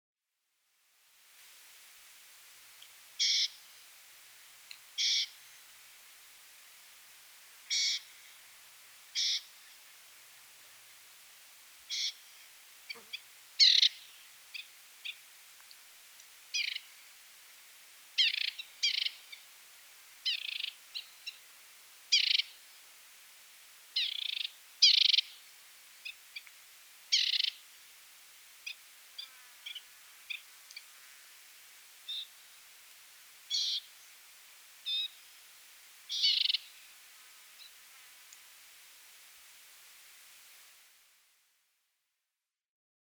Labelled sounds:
Asian Desert Warbler (Curruca nana)
- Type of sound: begging call, call
- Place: Qalshengel, Taukum Desert, Kazakhstan
- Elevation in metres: 400
- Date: 2013-07-19 09:00
- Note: Begging calles and adult responding